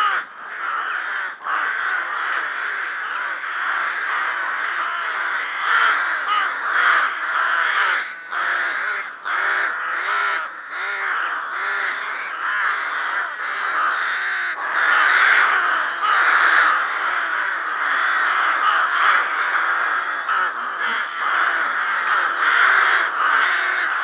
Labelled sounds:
Rook (Corvus frugilegus)
- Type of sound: call